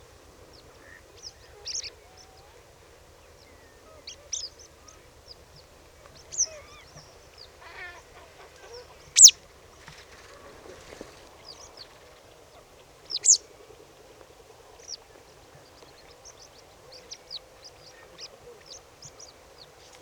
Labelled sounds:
Western Yellow Wagtail (Motacilla flava)
- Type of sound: flight call
- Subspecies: leucocephala
- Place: Tsagaan Burgaasanii Hüryee, Zereg, Khovd, Mongolia
- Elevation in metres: 1100
- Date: 2022-09-02 17:30